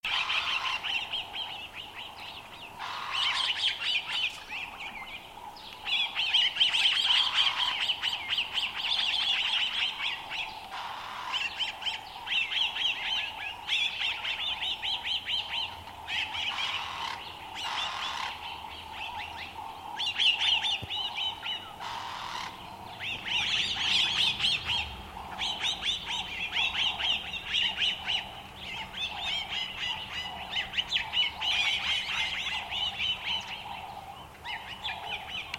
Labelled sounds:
Pied Starling (Lamprotornis bicolor)
- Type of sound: call
- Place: Barkly East (near Rhodes), Drakensberg District, Eastern Cape, South Africa
- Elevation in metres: 1800
- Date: 2016-03-19 06:30